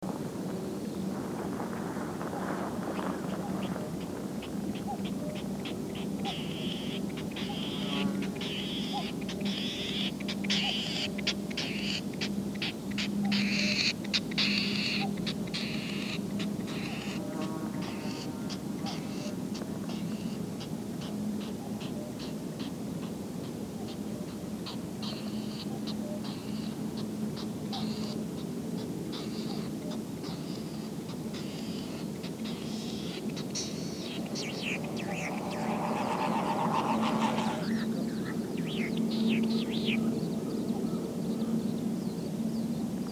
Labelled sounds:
Latham's Snipe (Gallinago hardwickii)
- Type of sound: song
- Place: Vaninskiy rayon, Khabarovsk Krai, Russian Federation
- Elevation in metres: 0
- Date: 2013-06-16 11:00
- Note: I am happy with this recording, hear the bizarre sound in sec 34-38